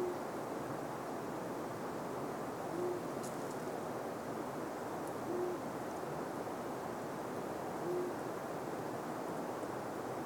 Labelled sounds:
Long-eared Owl (Asio otus)
- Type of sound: song